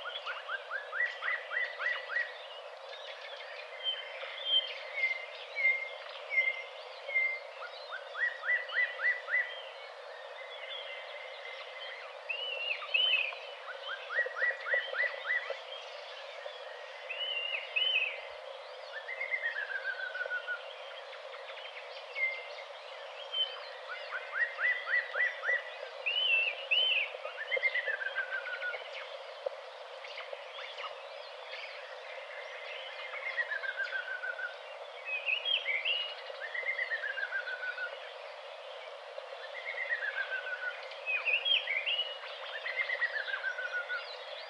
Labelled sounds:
Rüppell's Robin-Chat (Cossypha semirufa)